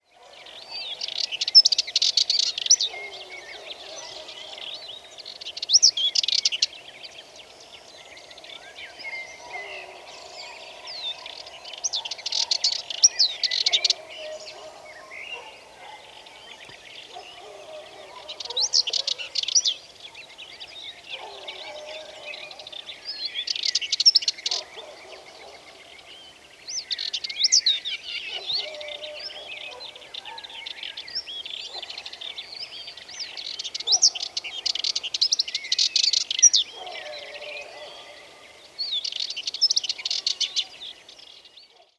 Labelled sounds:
Sardinian Warbler (Curruca melanocephala)
- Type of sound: song
- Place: Roquefort-des-Corbières, Aude, Occitanie, France
- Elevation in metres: 70
- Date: 2020-05-22 21:00